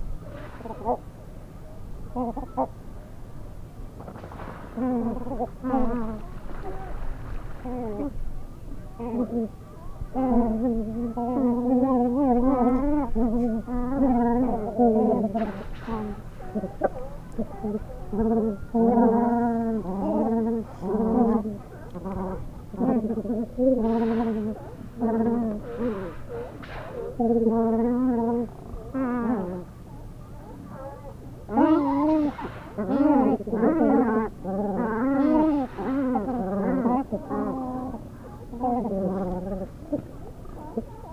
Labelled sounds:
Pelagic Cormorant (Urile pelagicus)
- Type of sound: call